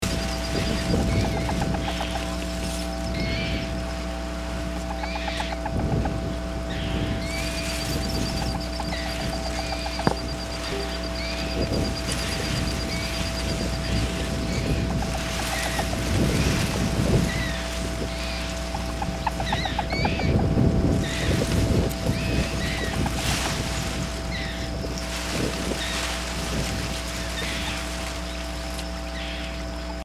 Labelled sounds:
Spot-flanked Gallinule (Porphyriops melanops)
- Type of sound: call
- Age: adult
- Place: Corredor do Pinheiro road, Cordões Litorâneos region, Rio Grande, Rio Grande do Sul, Brazil
- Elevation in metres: 10
- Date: 2019-11-22 17:00